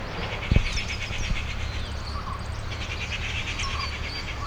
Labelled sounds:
Rufous Treepie (Dendrocitta vagabunda)
- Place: Avalahalli Forest (near Bengaluru), Bangalore Division, Karnataka, India
- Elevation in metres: 950
- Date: 2023-12-21 8:30